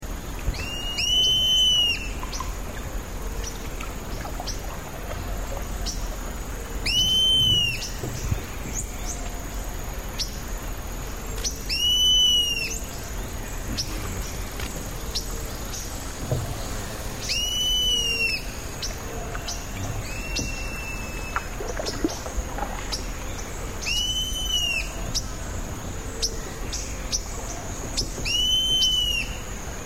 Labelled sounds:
Rusty-margined Flycatcher (Myiozetetes cayanensis)
- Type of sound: call
- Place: Mouth of the Río Paucerna, Noel Kempff Mercado NP, Santa Cruz, Bolivia
- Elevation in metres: 200
- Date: 1994-03-08 9:45
- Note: Two birds, pres. a pair